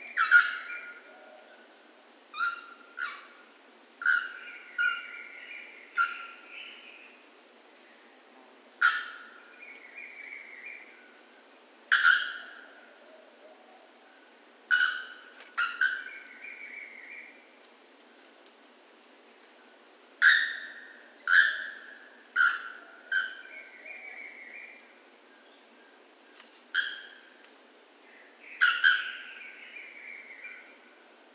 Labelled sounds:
Bare-throated Bellbird (Procnias nudicollis)
- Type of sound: song